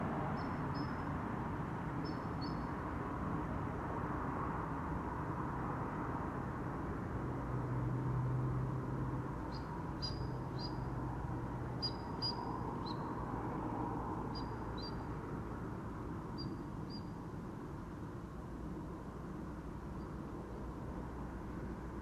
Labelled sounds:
Eurasian Coot (Fulica atra)
- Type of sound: nocturnal flight call
- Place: Great Britain (near Malmesbury), Wiltshire, England, United Kingdom
- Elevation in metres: 80
- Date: 2021-02-27 21:40